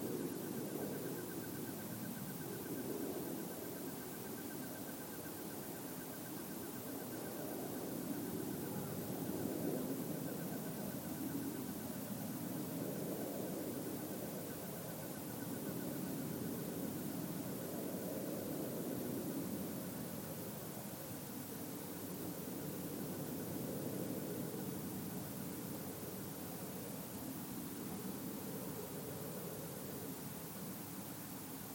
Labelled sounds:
Common Goldeneye (Bucephala clangula)
- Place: Amersfoort, Amersfoort, Utrecht, Netherlands
- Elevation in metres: 30
- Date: 2021-03-22 21:34
- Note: wingbeats of goldeneye? On night recording